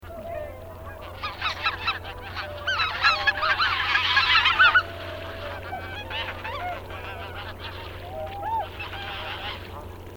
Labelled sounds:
Greater White-fronted Goose (Anser albifrons)
- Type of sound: call
- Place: Ridgefield National Wildlife Refuge, Clark Co., Washington, United States
- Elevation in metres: 20
- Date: 2011-12-23 14:30